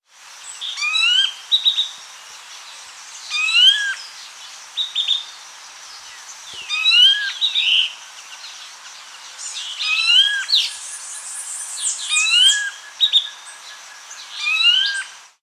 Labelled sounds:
Ecuadorian Thrush (Turdus maculirostris)
- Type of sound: call
- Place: Machalilla NP, Manabí, Ecuador
- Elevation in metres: 0
- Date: 1993-12-30 07:15
- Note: ID certainty 100%. (Archiv. tape 24 side A track 21 seq. A)